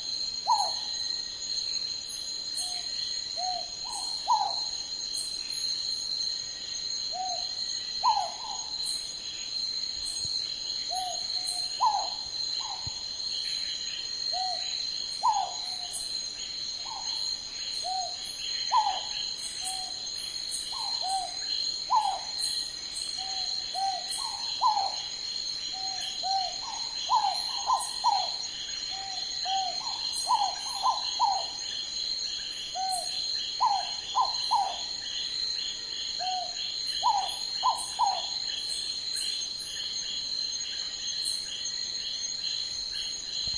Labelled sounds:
Luzon Hawk-Owl (Ninox philippensis)
- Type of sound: song